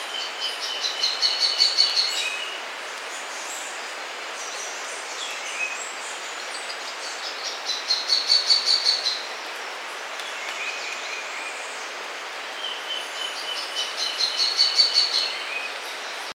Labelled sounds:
Uniform Treehunter (Thripadectes ignobilis)
- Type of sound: song